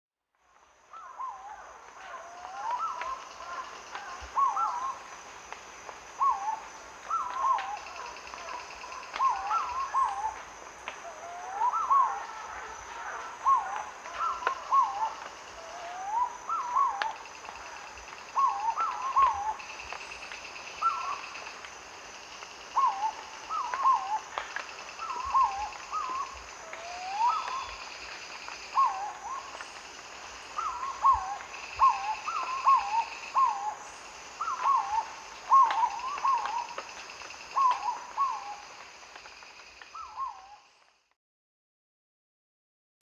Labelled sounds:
Purple-throated Fruitcrow (Querula purpurata)
- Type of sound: song
- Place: Loreto, Peru
- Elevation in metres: 100